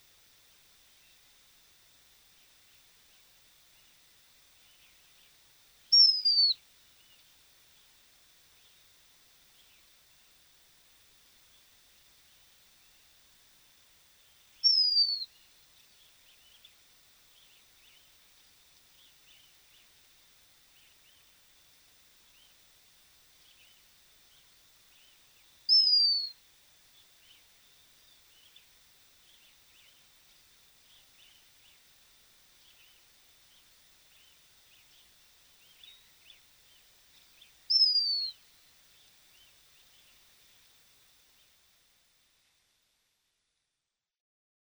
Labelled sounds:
Patagonian Tyrant (Colorhamphus parvirostris)
- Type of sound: Call